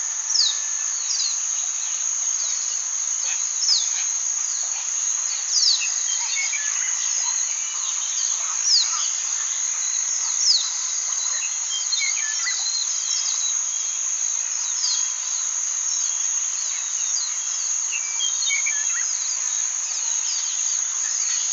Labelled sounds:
Western Meadowlark (Sturnella neglecta)